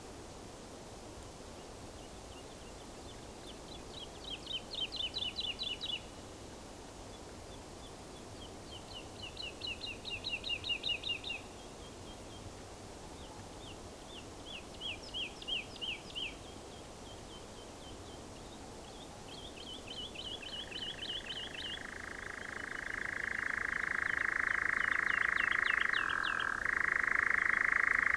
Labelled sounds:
European Nightjar (Caprimulgus europaeus)
- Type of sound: song